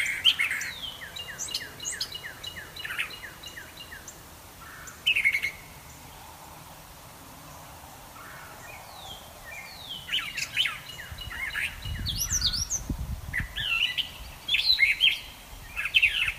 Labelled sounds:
Brown Thrasher (Toxostoma rufum)
- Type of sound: song